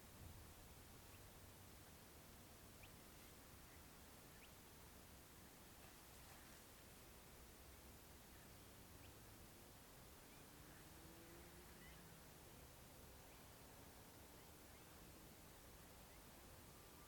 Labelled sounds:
Spotted Crake (Porzana porzana)
- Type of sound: song